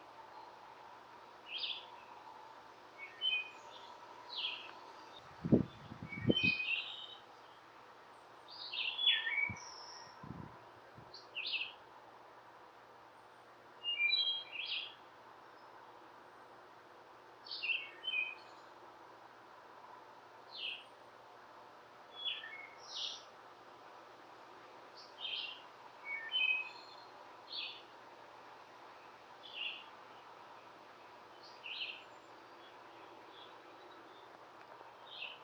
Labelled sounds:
Wood Thrush (Hylocichla mustelina)
- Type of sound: song